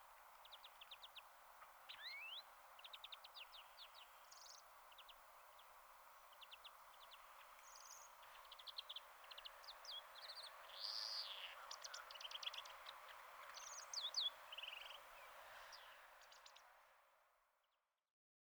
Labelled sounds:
European Greenfinch (Chloris chloris)
- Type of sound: song